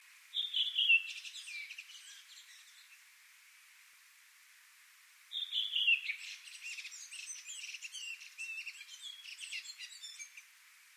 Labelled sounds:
Redwing (Turdus iliacus)
- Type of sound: dialect, song
- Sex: male
- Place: Straumsbukta SNI, Norway
- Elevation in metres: 10
- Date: 2014-05-30 06:00